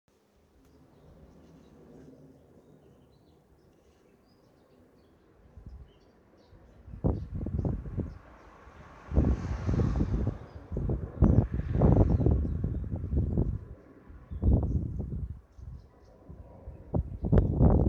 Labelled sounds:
Eurasian Blackcap (Sylvia atricapilla)
- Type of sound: song
- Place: Great Britain (near High Wycombe), Buckinghamshire, England, United Kingdom
- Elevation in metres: 70
- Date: 2019-03-24 10:00